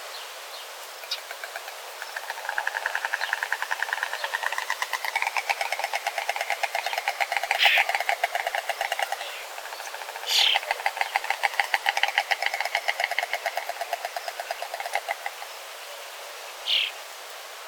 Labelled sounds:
White Stork (Ciconia ciconia)
- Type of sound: call
- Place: Vulturu, Comuna Maliuc, Județul Tulcea, Romania
- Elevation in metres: 0
- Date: 2014-06-26 11:00
- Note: A pair of White stork is in the nest which is placed on the top of an electric pole within Maliuc village